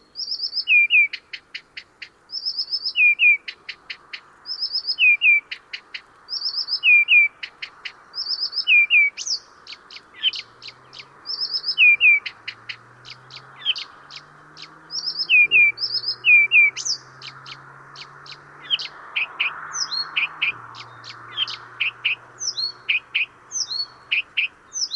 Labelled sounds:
Blyth's Reed Warbler (Acrocephalus dumetorum)